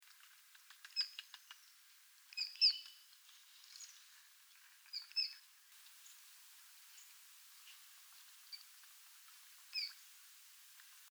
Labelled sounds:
Sharp-shinned Hawk (Accipiter striatus)
- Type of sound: call
- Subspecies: velox
- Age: adult
- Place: Portal, Arizona, United States
- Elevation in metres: 1400
- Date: 2020-11-26 09:22
- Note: immature calling in flight; wintering bird